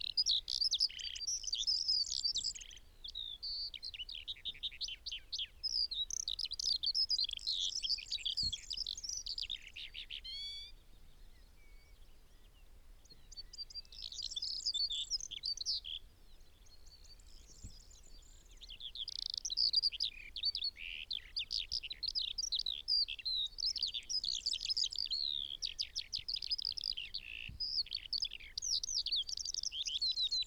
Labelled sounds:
Eurasian Skylark (Alauda arvensis)
- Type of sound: song